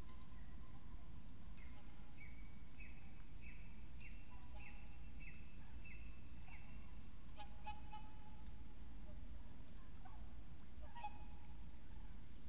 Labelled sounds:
Greater Spotted Eagle (Clanga clanga)